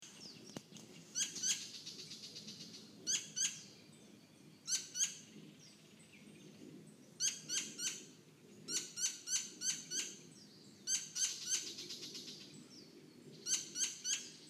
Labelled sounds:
Gila Woodpecker (Melanerpes uropygialis)
- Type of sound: call
- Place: Parker, La Paz County, Arizona, United States
- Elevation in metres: 150
- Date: 2015-05-05 08:00
- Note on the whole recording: This was two birds calling from about 30 ft up in a cottonwood tree that I was basically at the base of. It's possible that they had a nest or juveniles nearby